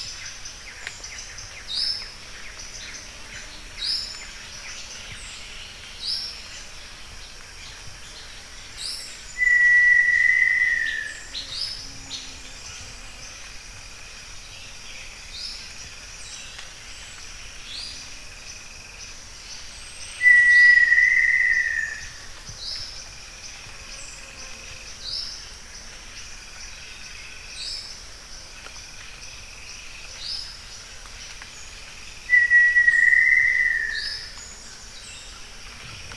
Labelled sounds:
Little Tinamou (Crypturellus soui)
- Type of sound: song